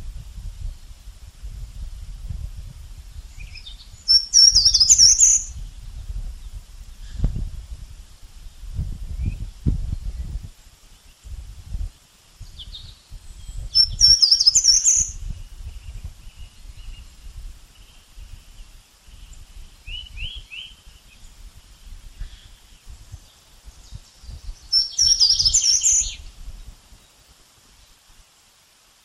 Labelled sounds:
Short-toed Treecreeper (Certhia brachydactyla)
- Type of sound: song